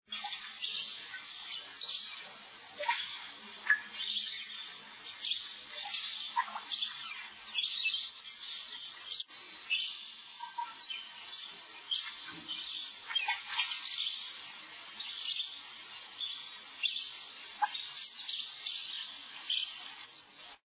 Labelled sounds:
House Sparrow (Passer domesticus)
- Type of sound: call
- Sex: female, male
- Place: Summit Gardens, Panama province, Panama
- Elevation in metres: 90
- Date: 1987-01-28 08:30
- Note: House Sparrows were one of the commonest passerines at Summit Gardens, where they nested. The species was introduced into Panamá in the 1980s